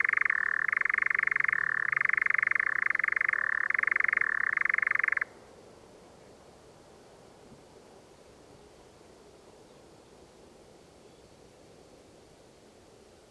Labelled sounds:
European Nightjar (Caprimulgus europaeus)